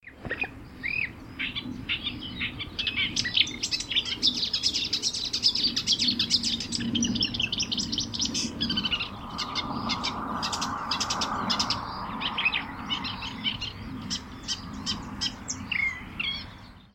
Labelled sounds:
Marsh Warbler (Acrocephalus palustris)
- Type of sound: song
- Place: Berlin, Berlin, Germany
- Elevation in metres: 70
- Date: 2010-05-12 00:00